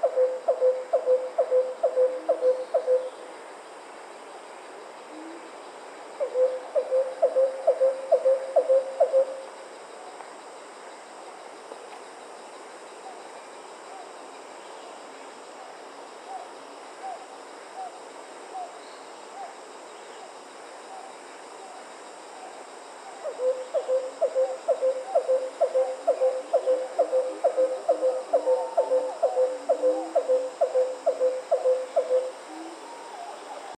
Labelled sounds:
Golden-whiskered Barbet (Psilopogon chrysopogon)
- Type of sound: song